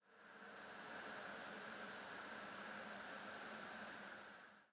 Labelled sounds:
Song Thrush (Turdus philomelos)
- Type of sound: nocturnal flight call
- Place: Tychy Hetmańska (near Tychy), Tychy, śląskie, Poland
- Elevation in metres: 260
- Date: 2020-03-04 22:39